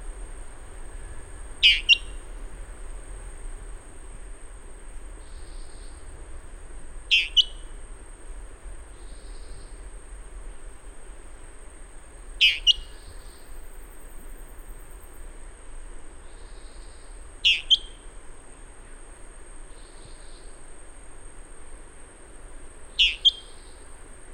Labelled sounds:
Dwarf Tyrant-Manakin (Tyranneutes stolzmanni)
- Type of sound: song